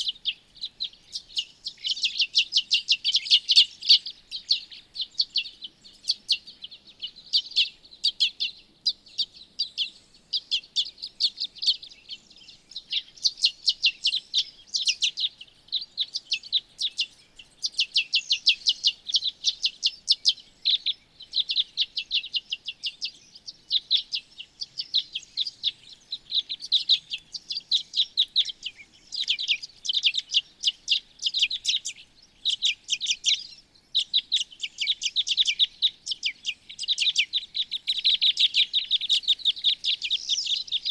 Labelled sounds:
Red Crossbill (Loxia curvirostra)
- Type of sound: call